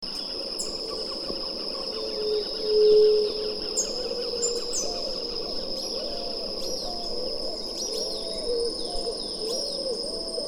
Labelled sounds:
White-tipped Dove (Leptotila verreauxi)
- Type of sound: song
- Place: Anhembi, São Paulo, Brazil
- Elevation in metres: 460
- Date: 2016-12-14 06:00